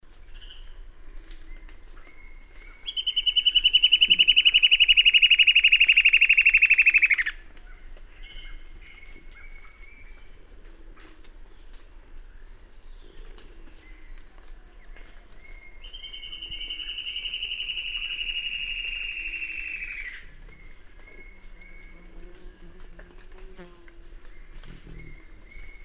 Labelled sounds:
White-browed Antbird (Myrmoborus leucophrys)
- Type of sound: song
- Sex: male
- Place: Cristalino Jungle Lodge, MT, Brazil
- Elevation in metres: 260
- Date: 2003-11-26 05:25
- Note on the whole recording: terra firme forest - natural and after playback